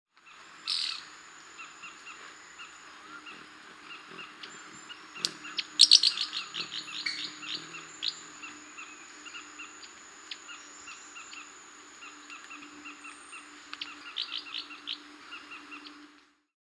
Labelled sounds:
Rufous-bellied Antwren (Isleria guttata)
- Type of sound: call
- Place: Zanderij, Airport area, Suriname
- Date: 2014-03-14